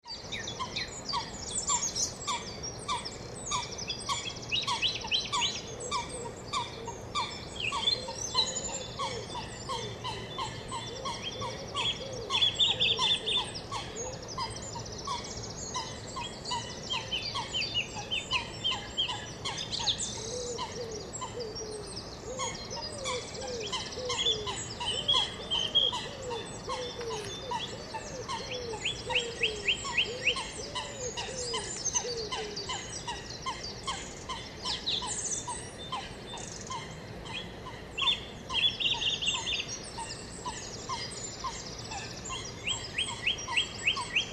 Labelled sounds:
Eurasian Coot (Fulica atra)
- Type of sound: call
- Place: Genneper Parken, Eindhoven, Noord-Brabant, Netherlands
- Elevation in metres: 20
- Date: 2020-03-16 06:05